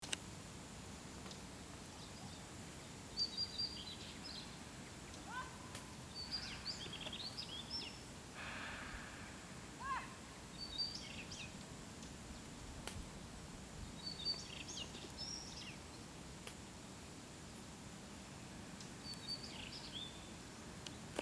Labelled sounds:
Daurian Redstart (Phoenicurus auroreus)
- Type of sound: song
- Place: Jinshitan, Dalian, Liaoning, China
- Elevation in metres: 50
- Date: 2015-10-17 07:30